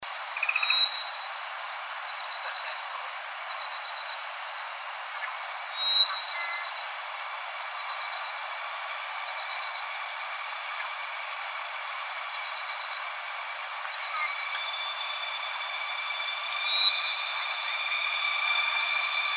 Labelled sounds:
Black-headed Whistler (Pachycephala monacha)
- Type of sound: call
- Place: Dablin Creek, Tabubil, Western Province, Papua New Guinea
- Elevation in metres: 840
- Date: 2007-06-17 18:09
- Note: Male, responding to playback